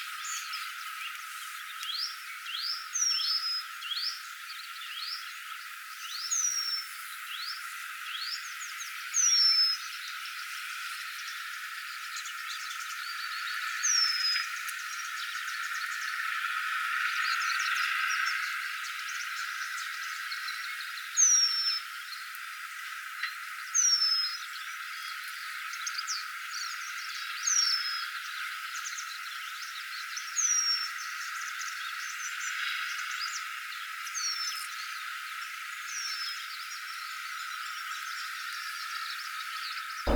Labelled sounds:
Eurasian Penduline Tit (Remiz pendulinus)
- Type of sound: call